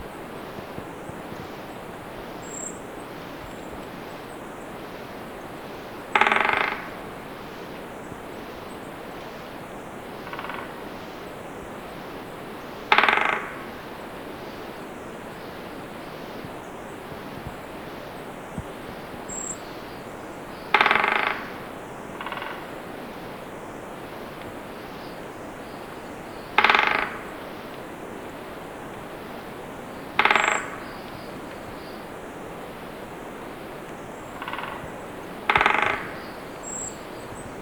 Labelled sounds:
Great Spotted Woodpecker (Dendrocopos major)
- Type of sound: drumming